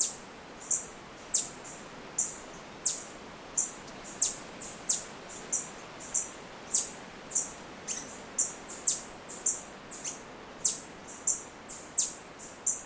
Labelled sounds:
Violet Sabrewing (Campylopterus hemileucurus)
- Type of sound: song